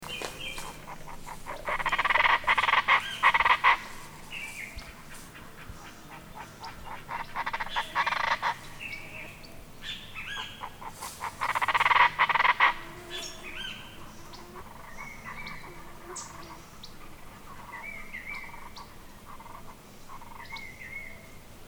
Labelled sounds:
West Mexican Chachalaca (Ortalis poliocephala)
- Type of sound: song
- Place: Oaxaca: West of Tehuantepec (north of rd), Mexico
- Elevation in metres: 100
- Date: 2015-03-24 08:22